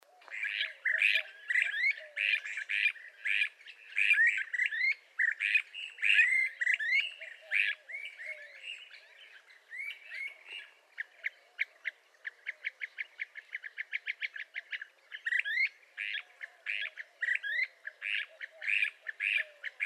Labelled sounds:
Brown-crested Flycatcher (Myiarchus tyrannulus)
- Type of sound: call
- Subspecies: magister
- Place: Parque La Colorada, Álamos, Sonora, Mexico
- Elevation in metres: 400
- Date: 2018-07-19 18:49